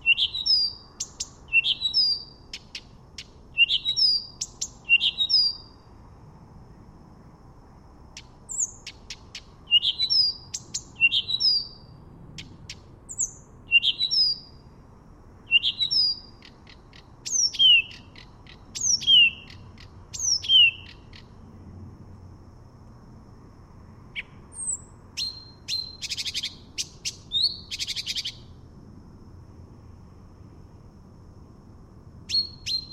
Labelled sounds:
Blyth's Reed Warbler (Acrocephalus dumetorum)
- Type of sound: song